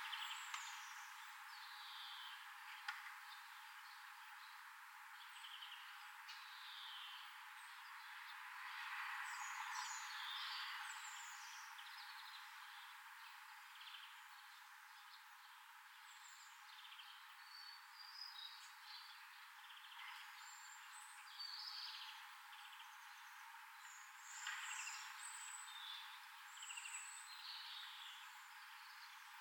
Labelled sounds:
Great Tit (Parus major)
- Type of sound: call